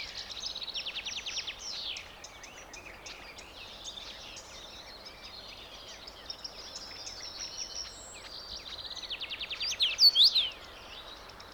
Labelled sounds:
Common Rosefinch (Carpodacus erythrinus)
- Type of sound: song